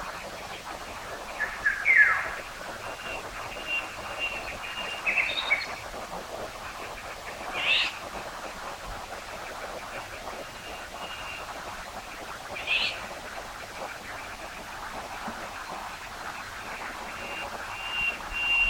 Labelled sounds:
Eurasian Golden Oriole (Oriolus oriolus)
- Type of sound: song